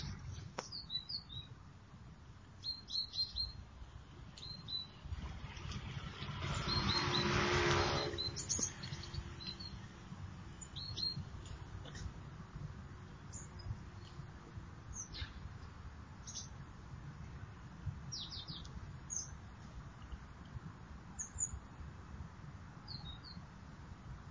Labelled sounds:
Great Tit (Parus major)
- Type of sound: call, song
- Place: Alter Botanischer Garten, Göttingen, Niedersachsen, Germany
- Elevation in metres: 160
- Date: 2017-10-10 17:00
- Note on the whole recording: Several individuals flocking along the branches at undergrown at Botanical Garden. Recording distance was 15 meters